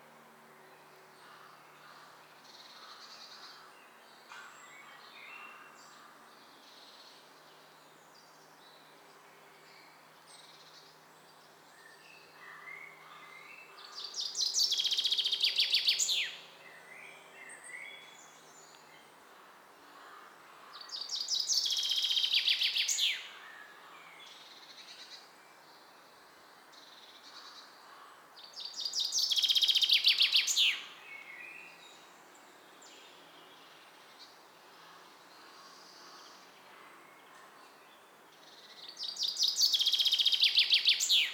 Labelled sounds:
Common Chaffinch (Fringilla coelebs)